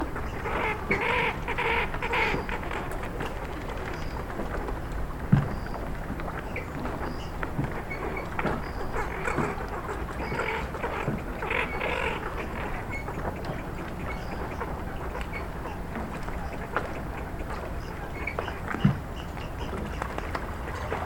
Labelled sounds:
Tufted Duck (Aythya fuligula)
- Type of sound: call
- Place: Bodman-Ludwigshafen, Freiburg, Baden-Württemberg, Germany
- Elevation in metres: 400
- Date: 2015-10-05 00:00
- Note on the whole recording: Sounds to me like two tufted ducks having some kind of conflict. Many of the more quiet calls are likely also from tufted duck (but some are not!)